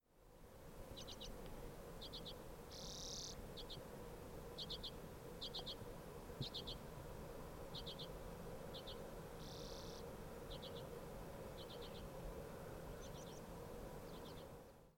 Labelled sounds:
Lesser Redpoll (Acanthis cabaret)
- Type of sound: flight call
- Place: Rosapenna, Ireland
- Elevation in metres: 10
- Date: 2020-07-08 07:30
- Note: Flight call from bird flying over